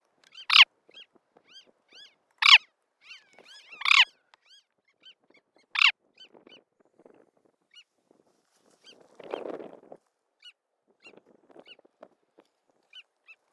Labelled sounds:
Long-tailed Jaeger (Stercorarius longicaudus)
- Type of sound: alarm call
- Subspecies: longicaudus
- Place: Raurejaure, Sweden
- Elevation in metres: 850
- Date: 2014-07-14 12:00
- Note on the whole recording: Possibly a female. These are mammal-specific alarm calls. Long calls in the background